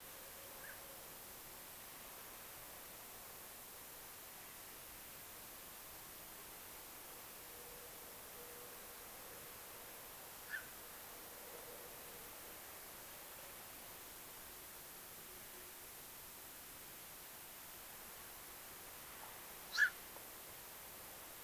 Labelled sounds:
Black-crowned Night Heron (Nycticorax nycticorax)
- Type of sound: flight call
- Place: Besh Barmag, Azerbaijan
- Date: 2011-09-29